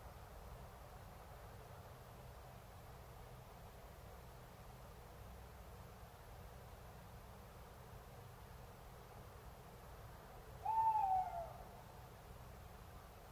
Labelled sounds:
Tawny Owl (Strix aluco)
- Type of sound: song